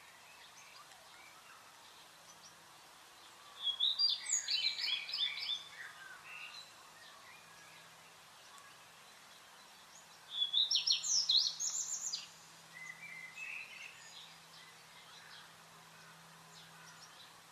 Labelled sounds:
Common Redstart (Phoenicurus phoenicurus)
- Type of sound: song